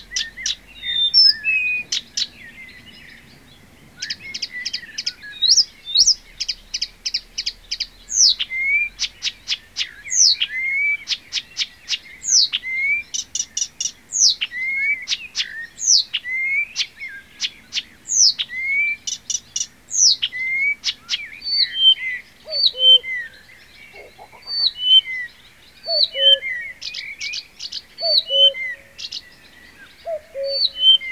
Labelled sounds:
Blyth's Reed Warbler (Acrocephalus dumetorum)
- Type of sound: song